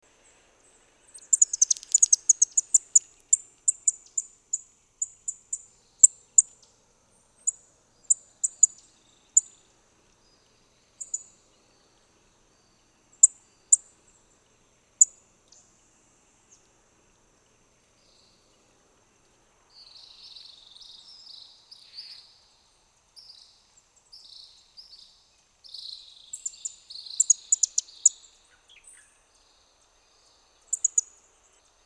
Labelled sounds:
Olive-capped Warbler (Setophaga pityophila)
- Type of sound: call
- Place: The Y, South Abaco, Bahamas
- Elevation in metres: 10
- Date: 2016-05-19 07:30
- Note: calls from the same pair as in XC331858, in response to pishing